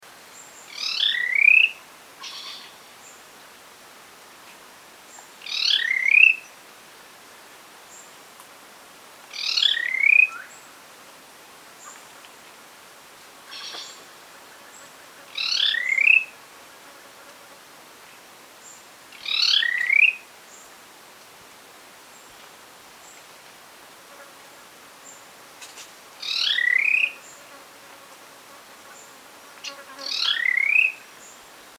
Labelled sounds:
Speckle-breasted Wren (Pheugopedius sclateri)
- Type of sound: call
- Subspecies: paucimaculatus
- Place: Jorupe NR, Loja, Ecuador
- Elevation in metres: 650
- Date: 2018-03-26